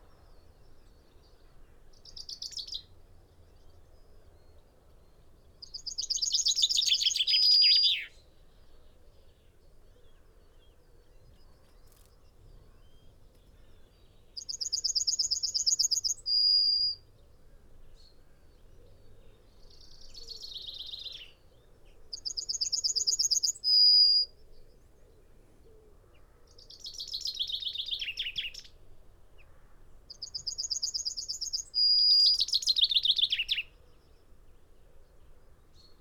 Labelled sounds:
Yellowhammer (Emberiza citrinella)
- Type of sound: song